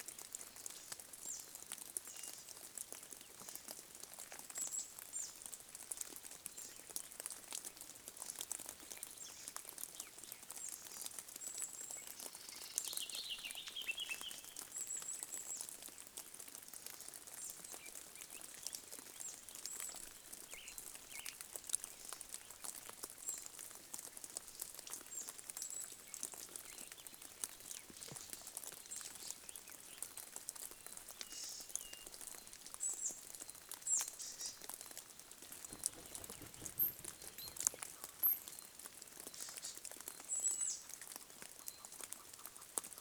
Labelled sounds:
Coal Tit (Periparus ater)
- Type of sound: call